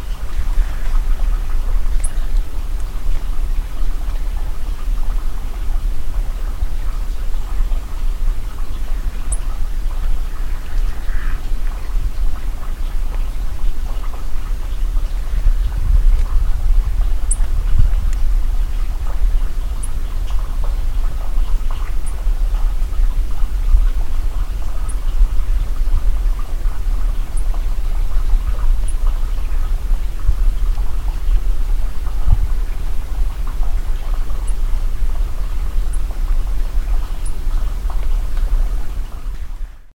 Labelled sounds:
Rufous-browed Hemispingus (Poospiza rufosuperciliaris)
- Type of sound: call